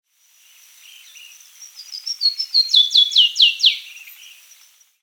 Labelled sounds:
Flavescent Warbler (Myiothlypis flaveola)
- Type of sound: song
- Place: Surubi-i, Paraguay
- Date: 2000-03-12